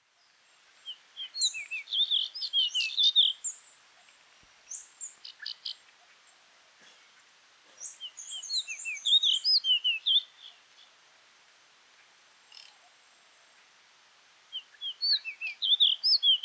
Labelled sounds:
Pied Bush Chat (Saxicola caprata)
- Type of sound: song
- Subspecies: burmanicus
- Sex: male
- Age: adult
- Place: Nam Kadan wetland, Paksan, Bolikhamsai, Laos
- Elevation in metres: 150
- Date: 2024-01-29 12:00